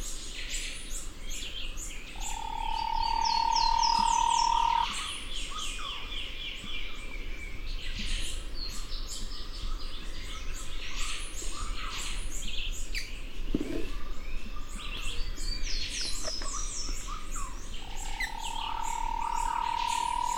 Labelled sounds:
Brown-breasted Bamboo Tyrant (Hemitriccus obsoletus)